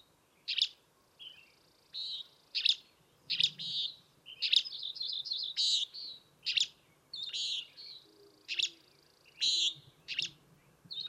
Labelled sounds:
Common Nighthawk (Chordeiles minor)